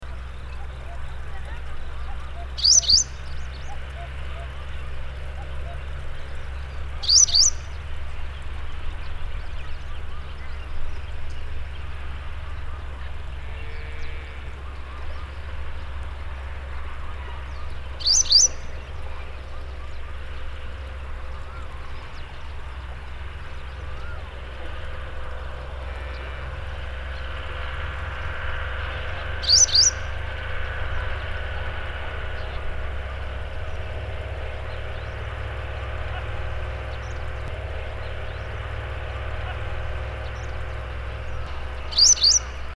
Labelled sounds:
White Wagtail (Motacilla alba)
- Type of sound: call
- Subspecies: leucopsis
- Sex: male
- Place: Yang County, Shaanxi, China
- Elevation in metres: 1000
- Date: 2012-05-25 07:40